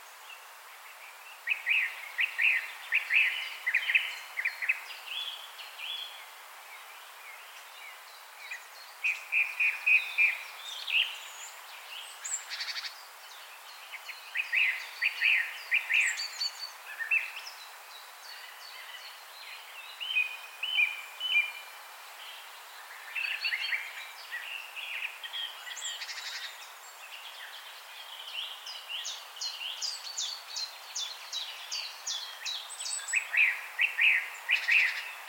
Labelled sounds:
Song Thrush (Turdus philomelos)
- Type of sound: song